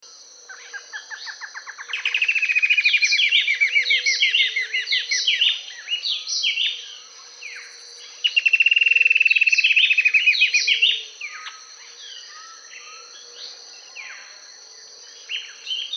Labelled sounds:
Straight-billed Woodcreeper (Dendroplex picus)
- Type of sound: song
- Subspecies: peruvianus
- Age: adult
- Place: RN Chuchini, Beni Department, Bolivia
- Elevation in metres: 150
- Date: 2021-11-08 06:02
- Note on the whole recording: not seen vocalizing, but seen in the area; three songs in the first 1:20, another at 4:38, and one after 5:02; interval shortened at 5:09 for a Straight-billed song (I think, despite being followed by a Buff-throated call?), others after 7:16 and 9:12; shortened at 9:19, one song, not necessarily the same bird, ditto at 9:24